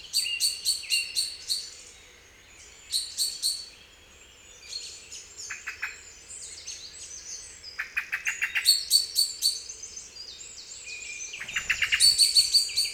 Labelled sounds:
Common Blackbird (Turdus merula)